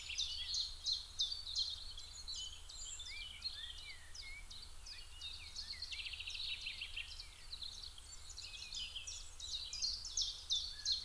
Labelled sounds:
Common Chiffchaff (Phylloscopus collybita)
- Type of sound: song